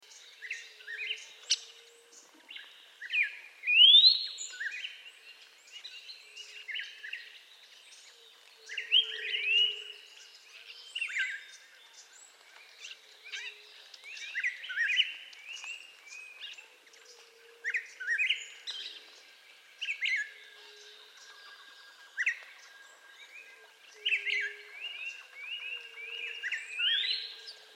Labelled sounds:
Yellow Grosbeak (Pheucticus chrysopeplus)
- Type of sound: song
- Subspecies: chrysopeplus
- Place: Pichilingue Road, Sinaloa, Mexico
- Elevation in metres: 200
- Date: 2019-04-18 07:19